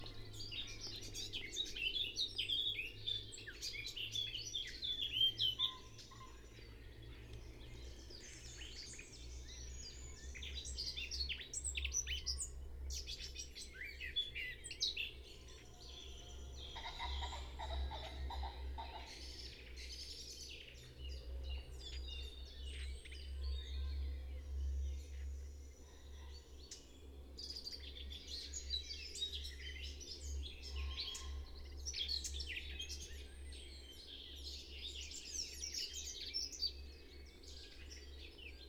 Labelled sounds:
Eurasian Blackcap (Sylvia atricapilla)
- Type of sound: call, song
- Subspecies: atricapilla
- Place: Ryedale District, (near West Lutton), North Yorkshire, England, United Kingdom
- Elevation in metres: 100
- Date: 2019-04-20 06:40